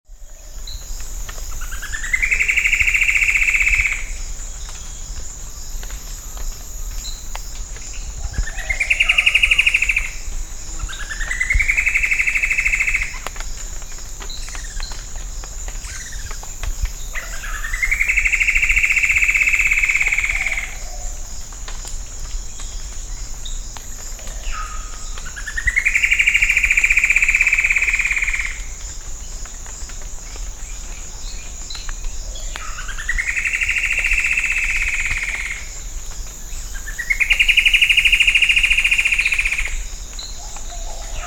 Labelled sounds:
Plumbeous Antbird (Myrmelastes hyperythrus)
- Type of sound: song
- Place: Manu Wildlife Centre, Madre de Dios, Peru
- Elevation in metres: 260
- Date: 2008-11-07 5:20